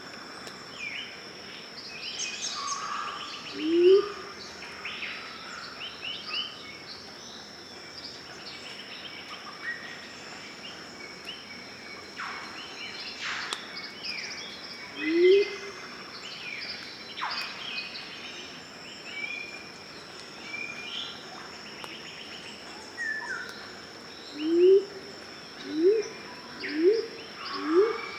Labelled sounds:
Superb Fruit Dove (Ptilinopus superbus)
- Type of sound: song